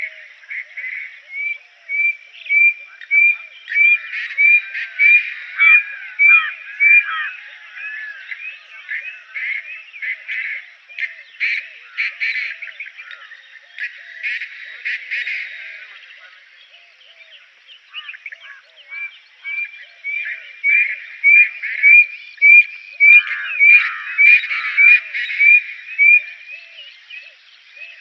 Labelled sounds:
Painted Bush Quail (Perdicula erythrorhyncha)
- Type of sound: song
- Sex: male
- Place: Belgaum, Belgaum, Karnataka, India
- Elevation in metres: 750
- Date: 2012-09-20 07:40